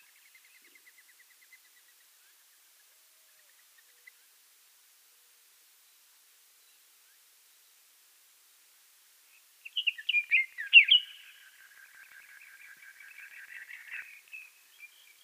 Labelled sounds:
Scott's Oriole (Icterus parisorum)